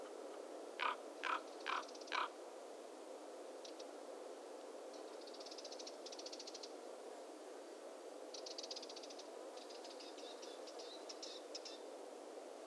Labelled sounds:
Northern Raven (Corvus corax)
- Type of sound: call
- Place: Le Rove, Bouches-du-Rhône, Provence-Alpes-Côte d'Azur, France
- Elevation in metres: 60
- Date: 2020-05-04 08:30